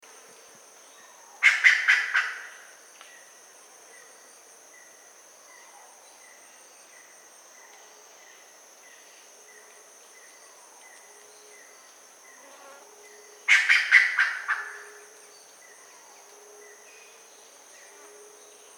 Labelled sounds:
Malayan Peacock-Pheasant (Polyplectron malacense)
- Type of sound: alarm call
- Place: Taman Negara: Merapoh entrance road, Pahang, Malaysia
- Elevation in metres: 180
- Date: 2016-08-22 13:02